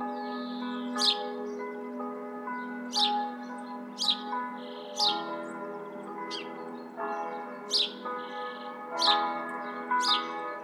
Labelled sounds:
House Sparrow (Passer domesticus)
- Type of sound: call